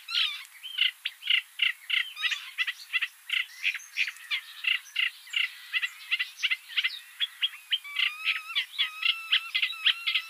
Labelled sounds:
Eurasian Reed Warbler (Acrocephalus scirpaceus)
- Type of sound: song